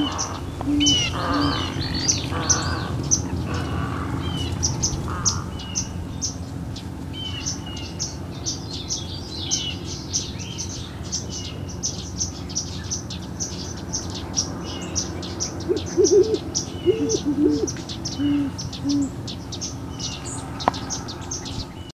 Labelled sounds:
Great Horned Owl (Bubo virginianus)